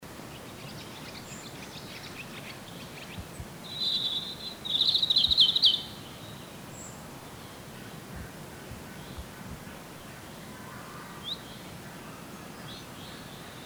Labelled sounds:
European Robin (Erithacus rubecula)
- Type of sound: song
- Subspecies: rubecula
- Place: Hallands Väderö, Sweden
- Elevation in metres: 10
- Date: 2011-05-05 17:00